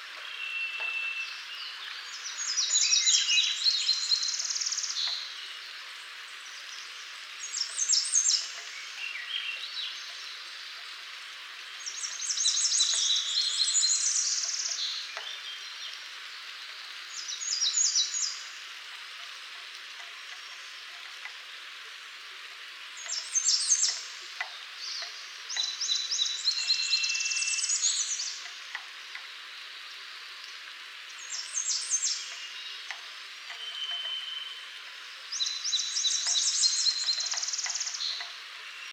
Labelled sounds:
Song Sparrow (Melospiza melodia)
- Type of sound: song